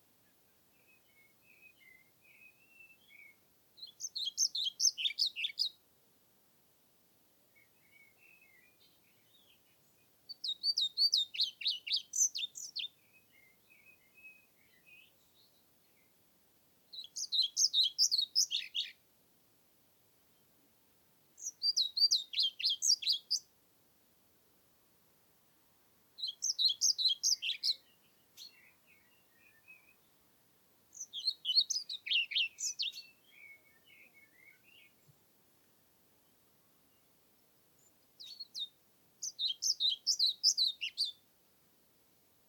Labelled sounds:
European Pied Flycatcher (Ficedula hypoleuca)
- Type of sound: song